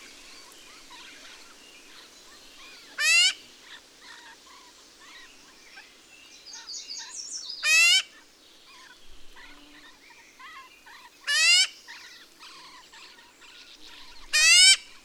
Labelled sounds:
Black-billed Magpie (Pica hudsonia)
- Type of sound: call